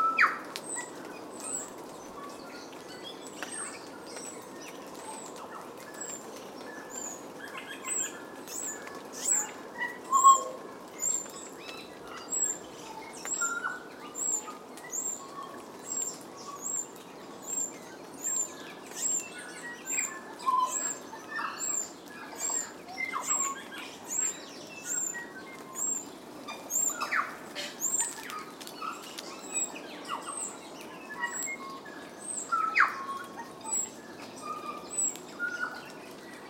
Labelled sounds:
Tui (Prosthemadera novaeseelandiae)
- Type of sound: song